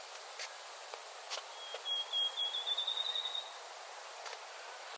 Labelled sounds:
Field Sparrow (Spizella pusilla)
- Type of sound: song
- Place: Felton, Kent County, Delaware, United States
- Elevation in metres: 10
- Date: 2016-06-26 13:00